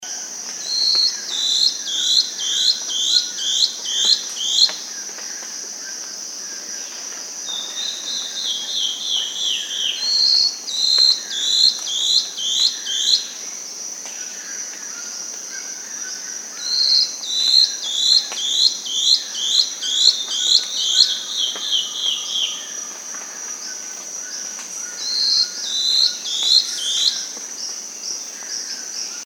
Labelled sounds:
Plain-throated Antwren (Isleria hauxwelli)
- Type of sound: song
- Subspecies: hauxwelli
- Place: Shiripuno Amazon Lodge, Huaorani reserve, border of Orellana and Pastaza, Ecuador
- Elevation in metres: 220
- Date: 2007-05-11 08:01